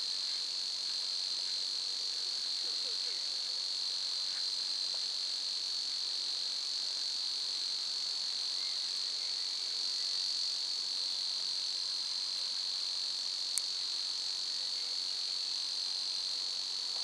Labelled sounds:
Savi's Warbler (Locustella luscinioides)